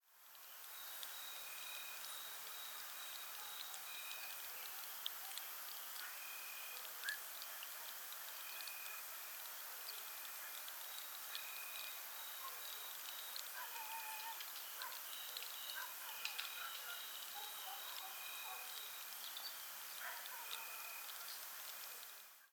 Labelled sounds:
Eurasian Skylark (Alauda arvensis)
- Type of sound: nocturnal flight call
- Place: Sakhalvasho, Adjara, Georgia
- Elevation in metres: 340
- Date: 2021-10-15 21:26